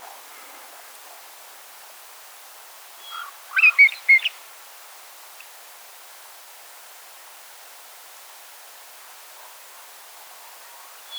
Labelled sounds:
Western Meadowlark (Sturnella neglecta)
- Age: adult
- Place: Chesaw, Okanogan Co., Washington, United States
- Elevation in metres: 900
- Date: 2021-09-24 07:27
- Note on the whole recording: Bird perched on fence post